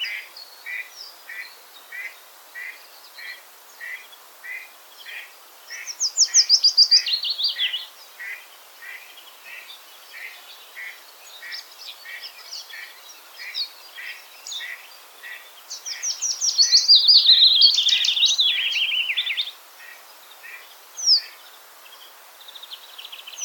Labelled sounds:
Willow Warbler (Phylloscopus trochilus)
- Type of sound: song